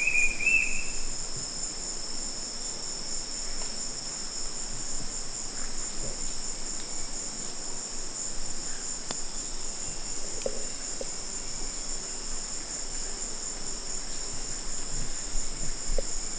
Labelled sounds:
Bright-rumped Attila (Attila spadiceus)
- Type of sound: song